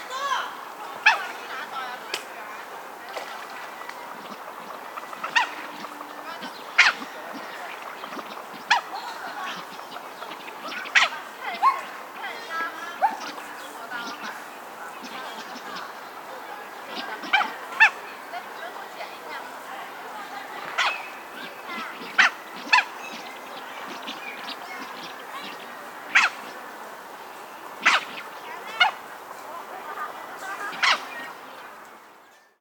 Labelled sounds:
Mandarin Duck (Aix galericulata)
- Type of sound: call